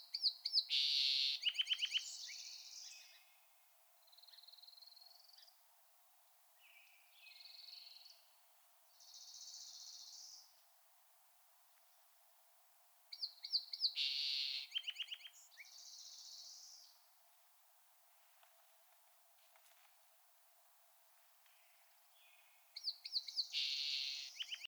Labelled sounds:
Song Sparrow (Melospiza melodia)
- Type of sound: song